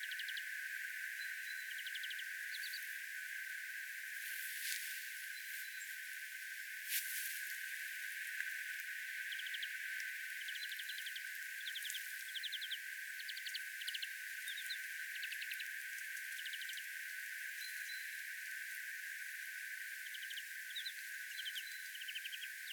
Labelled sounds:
European Greenfinch (Chloris chloris)
- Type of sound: song